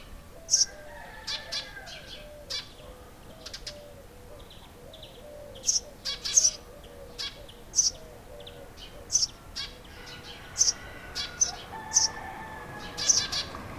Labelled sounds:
Eurasian Tree Sparrow (Passer montanus)